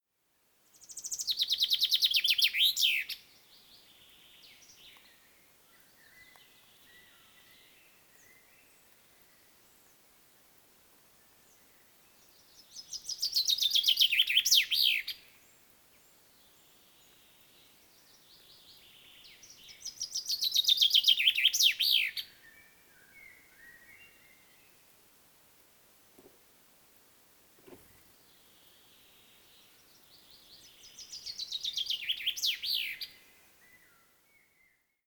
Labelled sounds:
Common Chaffinch (Fringilla coelebs)
- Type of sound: song
- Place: Gmina Dubeninki (near Czarnowo Średnie), gołdapski, Warmińsko-Mazurskie, Poland
- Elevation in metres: 190
- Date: 2020-05-14 15:00
- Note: Temperate mixed forest. Autonomous recorder